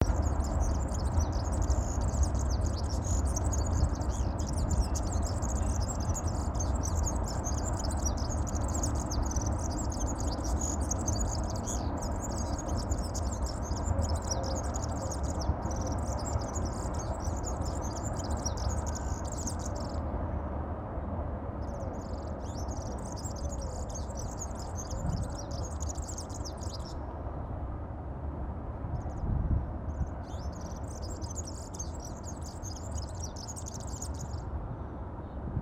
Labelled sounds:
European Serin (Serinus serinus)
- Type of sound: song
- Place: Rozvadiv, Mykolaivs'kyi district, L'vivs'ka oblast, Ukraine
- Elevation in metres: 260
- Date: 2021-04-24 16:30